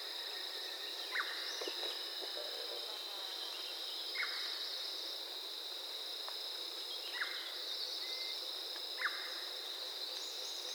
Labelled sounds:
Moluccan Cuckoo (Cacomantis aeruginosus)
- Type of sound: song